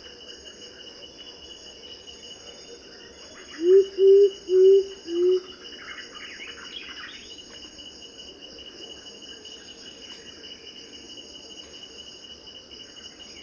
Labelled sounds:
Black-throated Coucal (Centropus leucogaster)
- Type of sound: song